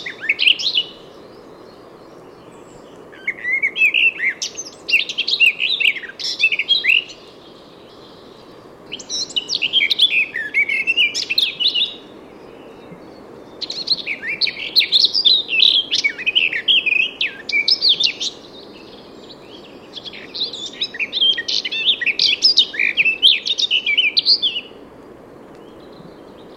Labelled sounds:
Garden Warbler (Sylvia borin)
- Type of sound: song